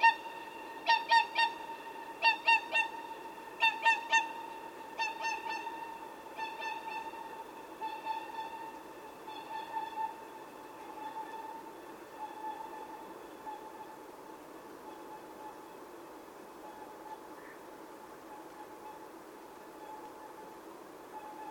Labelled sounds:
Whooper Swan (Cygnus cygnus)